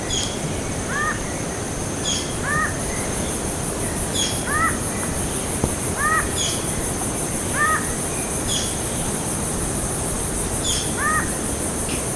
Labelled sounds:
Variable Antshrike (Thamnophilus caerulescens)
- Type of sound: call
- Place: PP Urugua-i, Misiones, Argentina
- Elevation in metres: 320
- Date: 2018-12-01 18:00